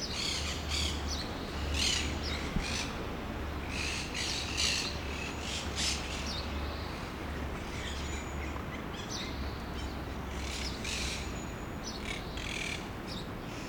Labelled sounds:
Monk Parakeet (Myiopsitta monachus)